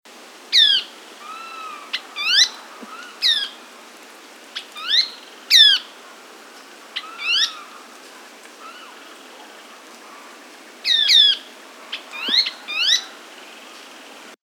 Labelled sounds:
White-lored Spinetail (Synallaxis albilora)
- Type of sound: song
- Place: Passo do Lontra, Pantanal de Miranda, MS, Brazil
- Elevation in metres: 90
- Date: 2014-08-19 09:00